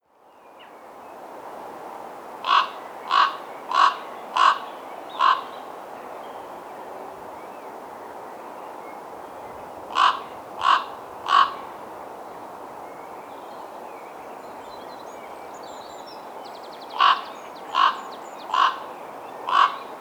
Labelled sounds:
Northern Raven (Corvus corax)
- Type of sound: call
- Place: Coombe Country park, Coventry, Warwickshire, England, United Kingdom
- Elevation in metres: 80
- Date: 2021-05-04 17:59